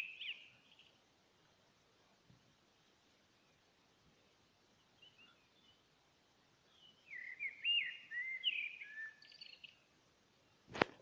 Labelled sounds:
Common Blackbird (Turdus merula)
- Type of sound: song